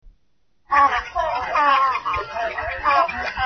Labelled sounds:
Black-headed Ibis (Threskiornis melanocephalus)
- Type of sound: breeding
- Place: Mysore, Karnataka, India
- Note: Bird emit this call during mating period